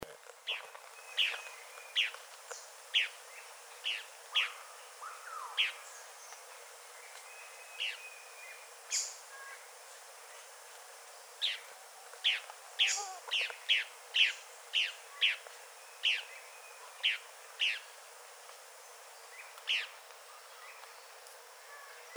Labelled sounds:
Three-striped Flycatcher (Conopias trivirgatus)
- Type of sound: call
- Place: Parque Estadual Intervales, SP, Brazil
- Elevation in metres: 850
- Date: 2011-02-15 17:35